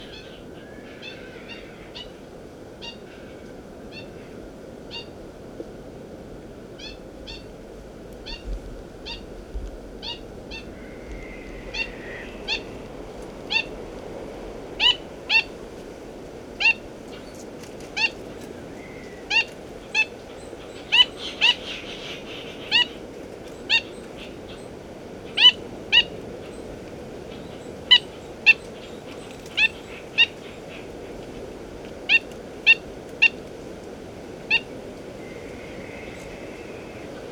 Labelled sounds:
Tuamotu Sandpiper (Prosobonia parvirostris)
- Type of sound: alarm call
- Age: adult
- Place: Tuamotus Islands, The Tuamotu and Gambier Islands, France
- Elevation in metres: 0
- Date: 2021-01-23 11:00
- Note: a bird walk at good distance and come around me